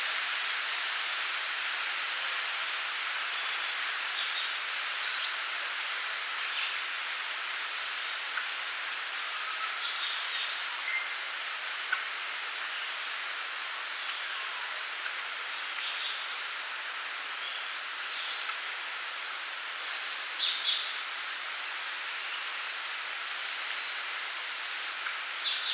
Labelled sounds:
Venezuelan Flycatcher (Myiarchus venezuelensis)
- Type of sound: call